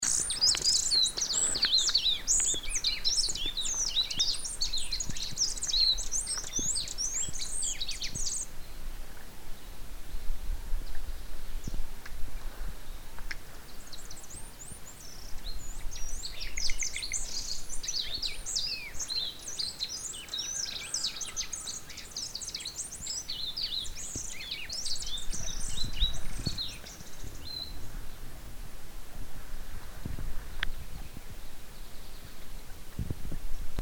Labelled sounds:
Pale-naped Brushfinch (Atlapetes pallidinucha)
- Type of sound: song
- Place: Lago de Tota, Boyacá, Colombia
- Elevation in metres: 3000
- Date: 2015-02-19 06:14